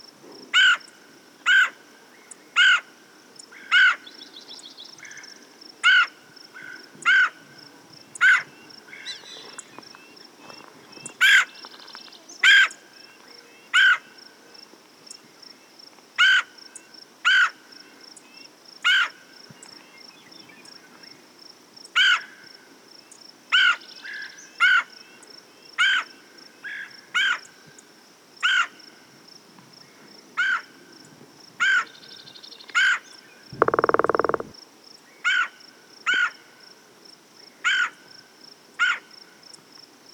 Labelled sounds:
Red-headed Woodpecker (Melanerpes erythrocephalus)